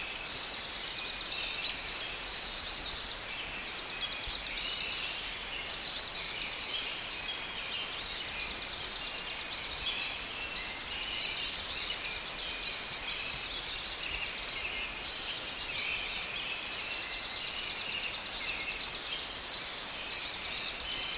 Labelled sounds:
Chipping Sparrow (Spizella passerina)
- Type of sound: dawn song
- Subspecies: passerina
- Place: Curtis S. Read Scout Reservation, Brant Lake, New York, United States
- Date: 2015-05-17 05:10